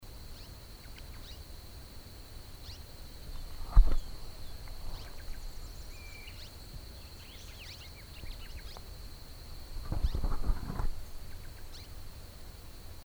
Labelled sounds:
Red-crested Cardinal (Paroaria coronata)
- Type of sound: call
- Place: Campo Avalos, Rio Mirinay-cerca Casco Cambai, Monte Caseros, Corrientes, Argentina
- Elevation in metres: 80
- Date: 2010-08-19